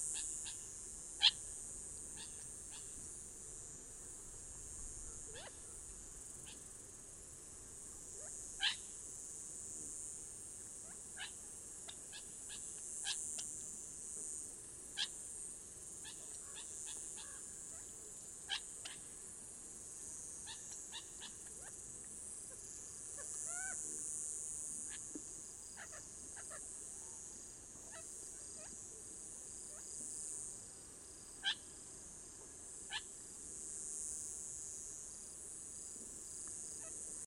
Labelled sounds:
Gambel's Quail (Callipepla gambelii)
- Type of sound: call